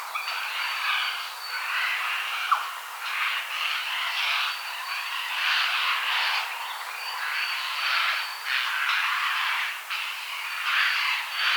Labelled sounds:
Eurasian Jay (Garrulus glandarius)